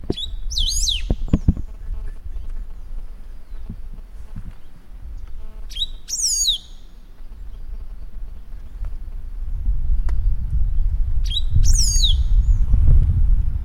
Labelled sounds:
Black-cowled Saltator (Saltator nigriceps)
- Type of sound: call, song
- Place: East of Sozoranga, on route 69, Sozoranga, Loja, Ecuador
- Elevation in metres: 1800
- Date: 2020-02-07 10:49